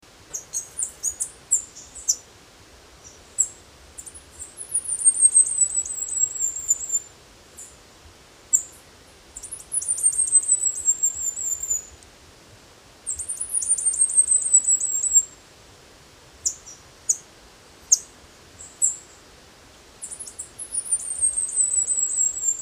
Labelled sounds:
Golden-eyed Flowerpiercer (Diglossa glauca)
- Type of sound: call, song
- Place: La Guatemala, along the Rio Zuñag, Tungurahua, Ecuador
- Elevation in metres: 1250
- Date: 2010-08-05 12:30